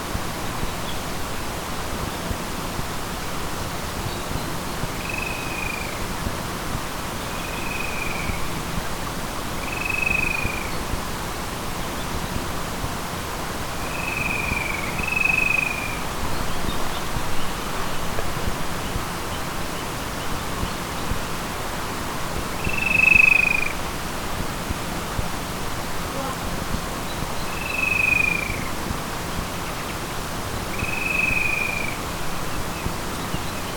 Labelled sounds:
Fan-tailed Cuckoo (Cacomantis flabelliformis)
- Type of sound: song